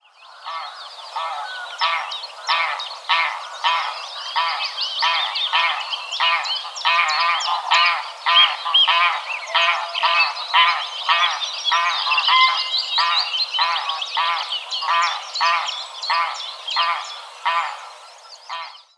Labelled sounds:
Greylag Goose (Anser anser)
- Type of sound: alarm call
- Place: Fiel-Sued, Dithmarschen, Schleswig-Holstein, Germany
- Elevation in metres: 1
- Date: 2011-04-16
- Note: in degenerated bog with shrubs. Bird seen, but not identified. Thanks to Martin Miethke for correction!